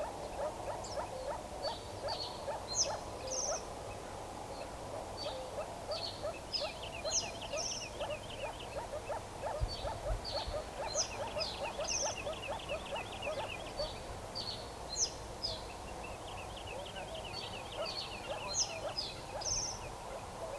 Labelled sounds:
Common Reed Bunting (Emberiza schoeniclus)
- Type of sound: song